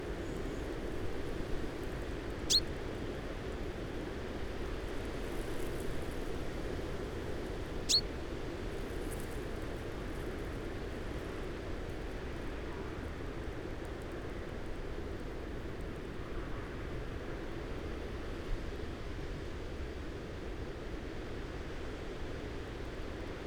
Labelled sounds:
Common Chaffinch (Fringilla coelebs)
- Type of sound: call
- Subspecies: coelebs
- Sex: male
- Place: Ryedale District (near Helperthorpe), North Yorkshire, England, United Kingdom
- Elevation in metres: 80
- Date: 2019-01-13 08:12